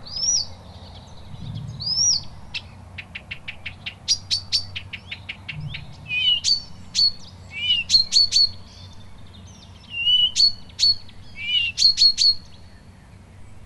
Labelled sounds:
Blyth's Reed Warbler (Acrocephalus dumetorum)
- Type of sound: song